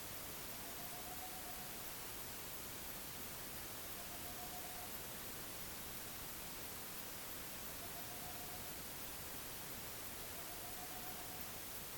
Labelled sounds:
Boreal Owl (Aegolius funereus)